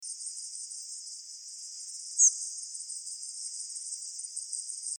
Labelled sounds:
European Pied Flycatcher (Ficedula hypoleuca)
- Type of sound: nocturnal flight call
- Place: Norra Udden, Landsort, Sweden
- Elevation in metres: 10
- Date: 2021-08-22 00:08
- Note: ID not quite certain. Suggestions welcome